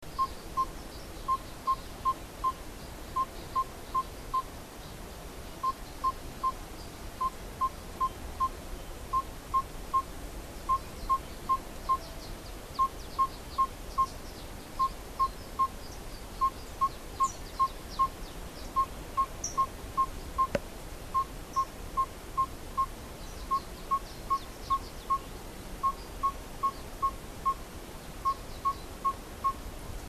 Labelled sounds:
Yellow-rumped Tinkerbird (Pogoniulus bilineatus)
- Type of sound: song
- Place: hrs Kenya Gigiri, Nairobi
- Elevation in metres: 1666
- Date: 2010-10-07